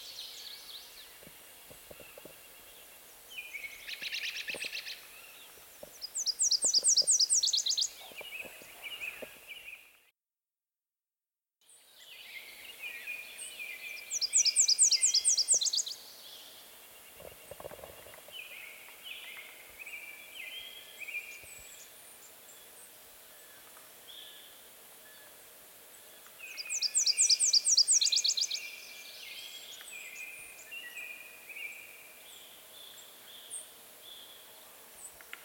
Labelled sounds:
Nashville Warbler (Leiothlypis ruficapilla)
- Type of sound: song